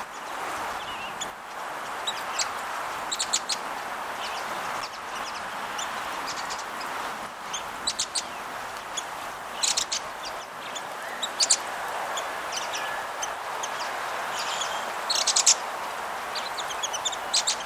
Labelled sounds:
Brown-headed Nuthatch (Sitta pusilla)
- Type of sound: call